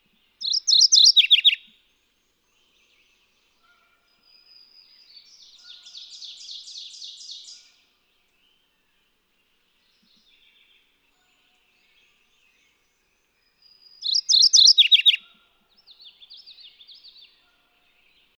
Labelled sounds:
Mourning Warbler (Geothlypis philadelphia)
- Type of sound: song